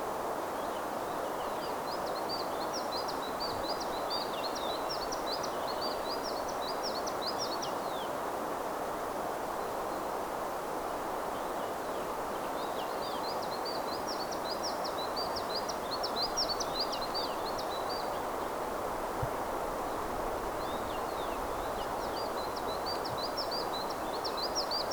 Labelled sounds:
Common Chiffchaff (Phylloscopus collybita)
- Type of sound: song